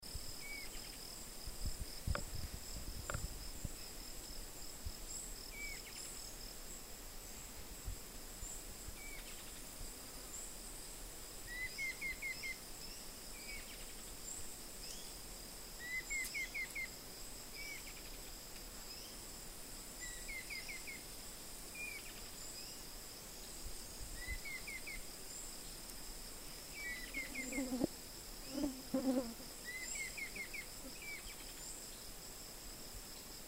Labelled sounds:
Imeri Warbling Antbird (Hypocnemis flavescens)
- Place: Mitu. Vaupes, Colombia
- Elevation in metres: 300
- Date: 2010-12-13 2:10